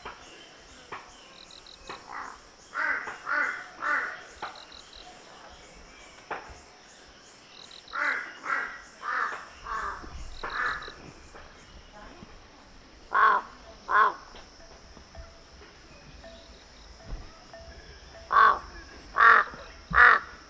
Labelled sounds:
Large-billed Crow (Corvus macrorhynchos)
- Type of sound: call